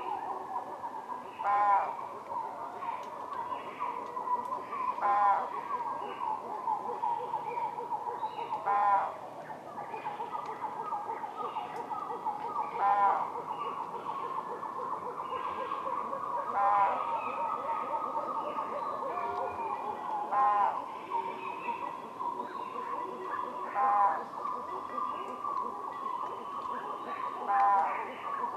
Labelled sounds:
Broad-billed Motmot (Electron platyrhynchum)
- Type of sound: song